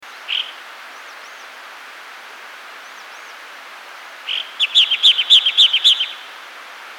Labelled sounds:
Collared Finchbill (Spizixos semitorques)
- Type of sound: song
- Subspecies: semitorques
- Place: near Jianning Sanming, Fujian China, China
- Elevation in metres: 800
- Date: 2016-05-11 16:00